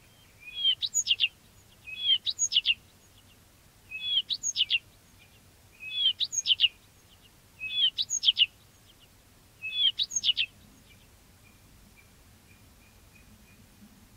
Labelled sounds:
Blyth's Reed Warbler (Acrocephalus dumetorum)